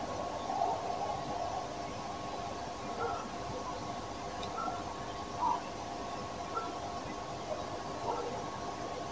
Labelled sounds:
Eurasian Bittern (Botaurus stellaris)
- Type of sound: nocturnal flight call
- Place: Kupina, Općina Oprisavci, Brodsko-posavska županija, Croatia
- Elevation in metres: 80
- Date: 2021-11-11 00:30
- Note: Nocmig. Sounds a bit like Botaurus stellaris ? Not sure though. Thanks in advance! Domagoj